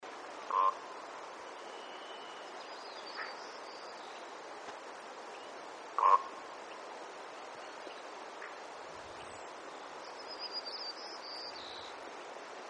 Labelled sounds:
Northern Raven (Corvus corax)
- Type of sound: call
- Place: near Swan Island, Walker Lake, Gates of the Arctic National Park, AK, United States
- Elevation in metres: 218
- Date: 2014-06-23 14:41
- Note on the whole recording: A stunted spruce woodland with small patches of dwarf birch and labrador tea over caribou lichen. The site was situated on a small peninsula extending into a glacial lake